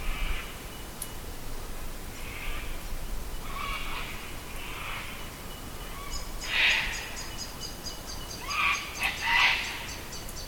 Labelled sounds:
Sulphur-crested Cockatoo (Cacatua galerita)
- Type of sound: call